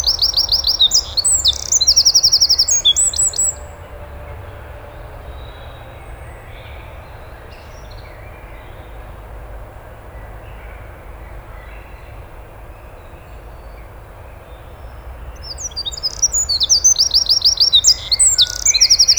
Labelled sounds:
Eurasian Wren (Troglodytes troglodytes)
- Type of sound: song